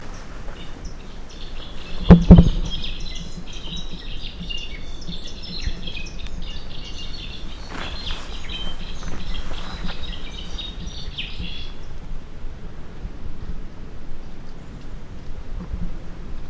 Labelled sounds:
Brown-backed Solitaire (Myadestes occidentalis)
- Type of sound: song
- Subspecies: oberholseri
- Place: Cañada de León, Santa Catarina Ixtepeji, Oaxaca, Mexico
- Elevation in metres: 2900
- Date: 2022-01-19 07:53